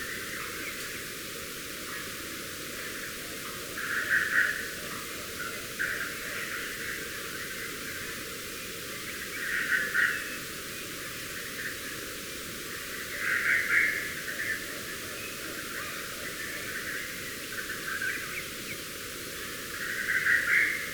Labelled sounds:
Little Greenbul (Eurillas virens)
- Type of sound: song